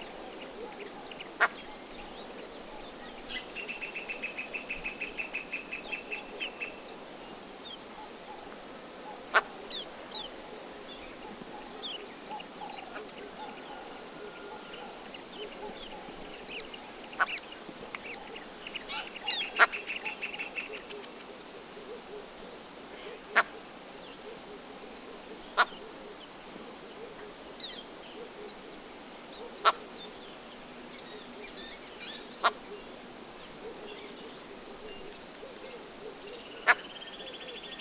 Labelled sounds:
White-bellied Go-away-bird (Crinifer leucogaster)
- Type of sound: call